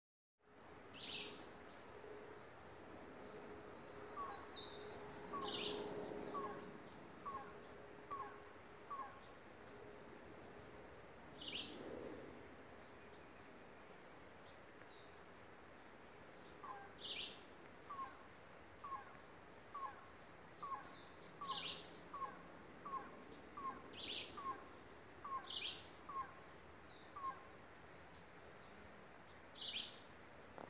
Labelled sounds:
Pearly-breasted Cuckoo (Coccyzus euleri)
- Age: adult
- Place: Cataratas Argentinas, Sendero Macuco, Parque Nacional Iguazú, Misiones, Argentina
- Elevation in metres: 190
- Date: 2018-10-20 07:30